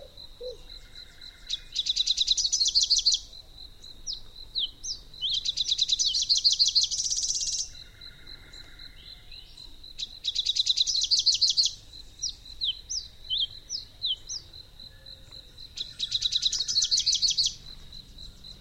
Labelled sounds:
Rufous-capped Warbler (Basileuterus rufifrons)
- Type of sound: song